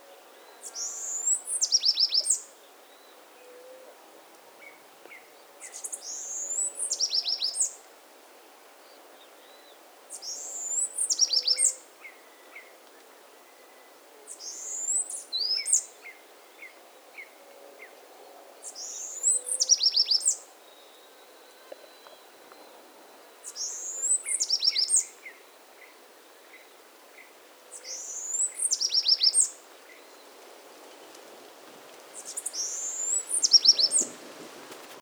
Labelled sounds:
Bananaquit (Coereba flaveola)
- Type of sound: song